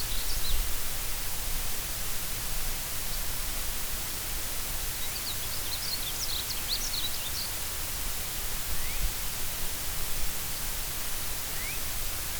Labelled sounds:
Northern Cardinal (Cardinalis cardinalis)
- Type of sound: song